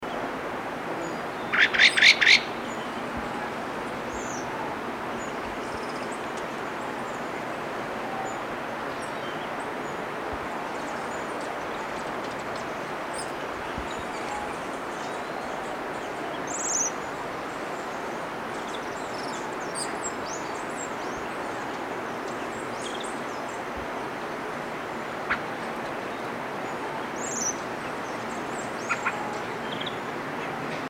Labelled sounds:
Sooty Thrush (Turdus nigrescens)
- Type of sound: call
- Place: Copey District, Dota, San José, Costa Rica
- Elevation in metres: 2600
- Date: 2019-07-24 06:30